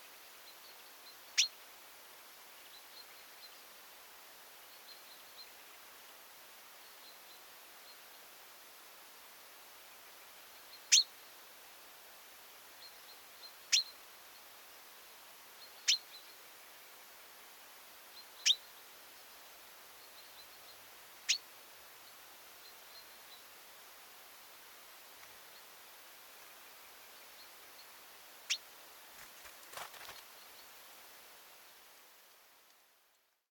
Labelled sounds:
Common Chaffinch (Fringilla coelebs)
- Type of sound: call